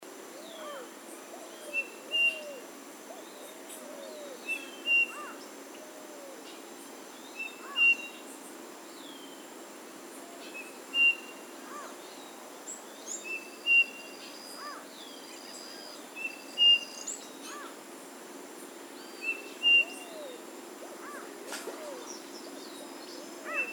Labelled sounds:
Striped Cuckoo (Tapera naevia)
- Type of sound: call
- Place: Pakaas Palafitas Lodge, RO, Brazil
- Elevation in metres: 120
- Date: 2006-08-06 17:07